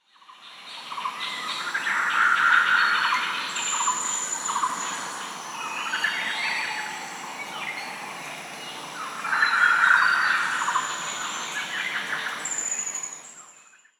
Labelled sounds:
Grey Peacock-Pheasant (Polyplectron bicalcaratum)
- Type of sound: call
- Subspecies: bicalcaratum
- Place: Kaeng Krachan National Park, KM 26-29, Phetchaburi, Thailand
- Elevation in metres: 900
- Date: 2016-04-24 07:30